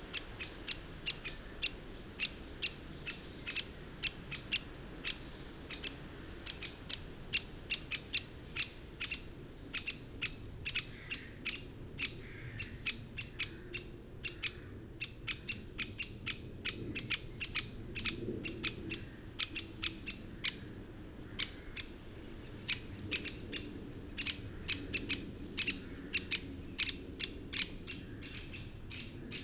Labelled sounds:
Great Spotted Woodpecker (Dendrocopos major)